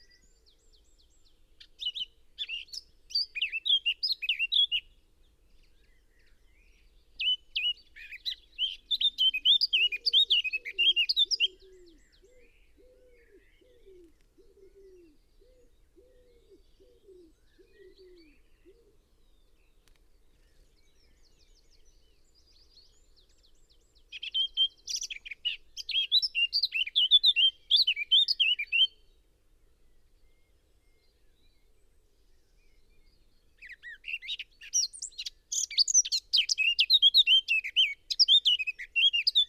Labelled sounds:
Eurasian Blackcap (Sylvia atricapilla)
- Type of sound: song